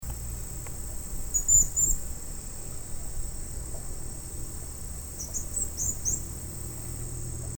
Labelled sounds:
Great Hanging Parrot (Loriculus stigmatus)
- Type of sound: call, calls perched
- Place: Tapakolintang, Sulawesi (near Kotamobagu/Dumoge Bone), Indonesia
- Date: 2011-08-15 10:00